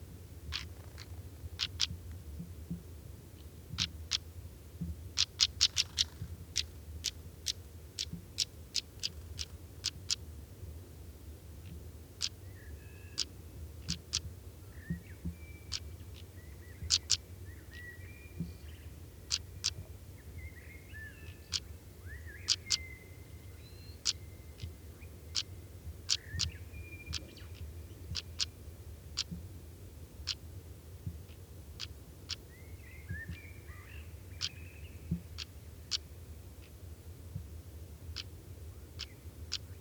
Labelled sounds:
European Stonechat (Saxicola rubicola)
- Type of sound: alarm call
- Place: Bankje SC90 - Bench (near Schoorl), Bergen, Noord-Holland, Netherlands
- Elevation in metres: 10
- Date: 2020-07-20 22:00
- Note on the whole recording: on the meadow // cloudy, hardly any wind